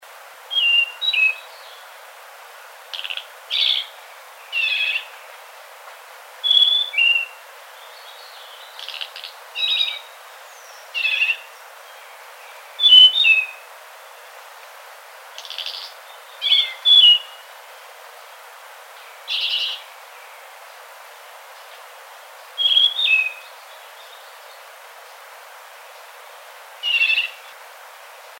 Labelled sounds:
Speckled Nightingale-Thrush (Catharus maculatus)
- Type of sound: song
- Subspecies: maculatus
- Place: Tandayapa Bird Lodge, Tandayapa Valley, Pichincha, Ecuador
- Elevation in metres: 1780
- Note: Unusually high record for this sp. in Ecuador